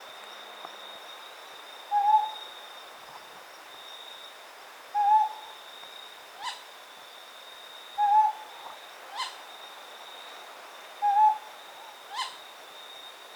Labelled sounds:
Ryukyu Scops Owl (Otus elegans)
- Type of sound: song
- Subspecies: botelensis
- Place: Lanyu Township, Taitung County, Taiwan Province, Taiwan
- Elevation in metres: 30
- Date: 2017-03-03 20:00